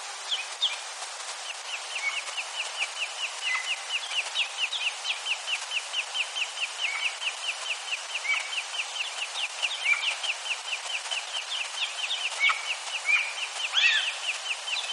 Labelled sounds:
Canada Jay (Perisoreus canadensis)
- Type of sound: call